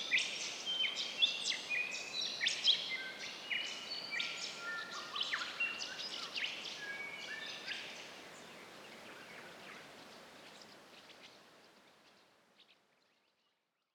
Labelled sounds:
Rufous Songlark (Cincloramphus mathewsi)